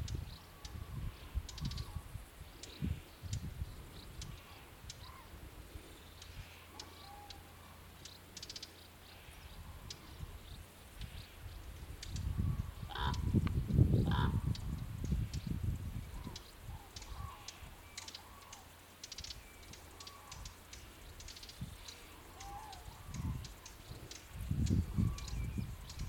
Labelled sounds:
Lesser Whitethroat (Curruca curruca)
- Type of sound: alarm call